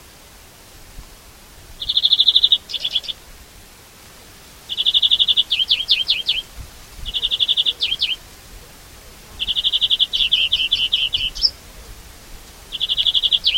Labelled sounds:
European Greenfinch (Chloris chloris)
- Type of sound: song